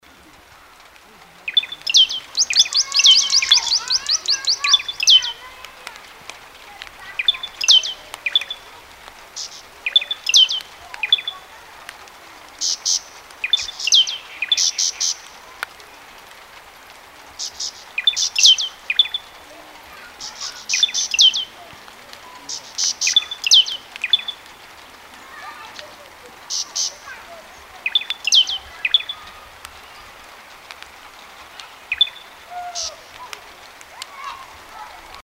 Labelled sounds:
Singing Cisticola (Cisticola cantans)
- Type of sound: call, song
- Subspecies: adamauae
- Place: Njotin agricultural fields 3, Njotin, Cameroon
- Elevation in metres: 2300
- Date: 2012-04-05
- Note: Aggressive song from two birds after playback of XC99666